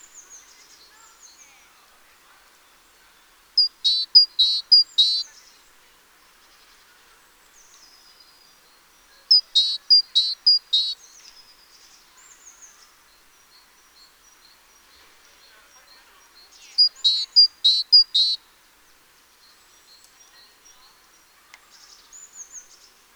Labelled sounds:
Great Tit (Parus major)
- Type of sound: song